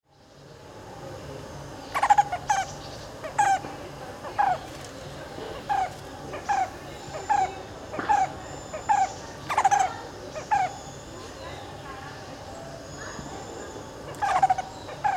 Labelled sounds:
Brown-headed Barbet (Psilopogon zeylanicus)
- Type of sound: call, song
- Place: Wildlife Institute of India Campus, Uttarakhand, India
- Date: 2019-04-11 18:07